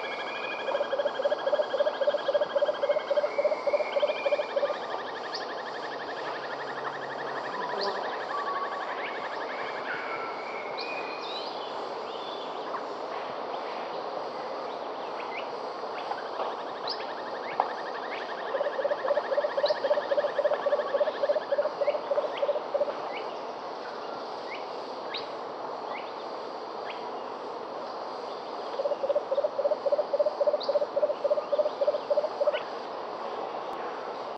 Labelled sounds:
Lemon-throated Barbet (Eubucco richardsoni)
- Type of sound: song